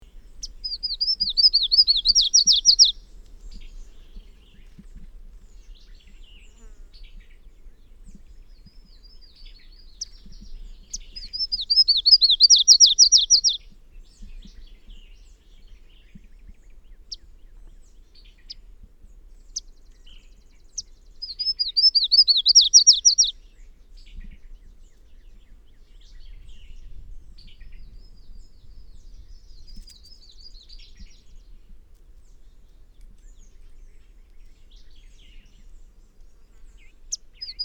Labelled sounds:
Yellow-throated Warbler (Setophaga dominica)
- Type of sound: call, song
- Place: near Rocksprings, Edwards Co., Texas, United States
- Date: 2009-05-29 16:00
- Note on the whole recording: all the birds I heard in this area were singing a song like this, which I have never heard from other individuals of this species